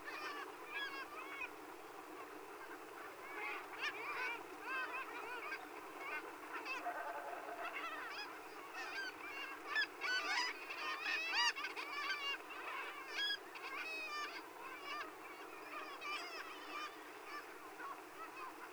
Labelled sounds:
Black-legged Kittiwake (Rissa tridactyla)
- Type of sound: call